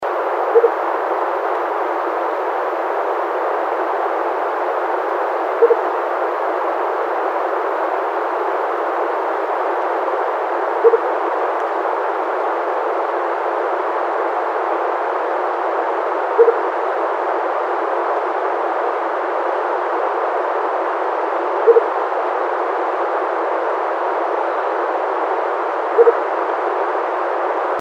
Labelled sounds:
Andean Motmot (Momotus aequatorialis)
- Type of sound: song
- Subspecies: aequatorialis
- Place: Parque Nacional Podocarpus, sector Rio Bombuscaro, Zamora-Chinchipe, Ecuador
- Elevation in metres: 1040
- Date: 2003-01-29 12:00